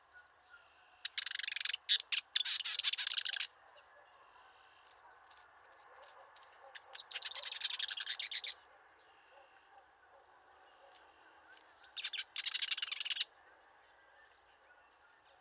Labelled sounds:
Marsh Wren (Cistothorus palustris)
- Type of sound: song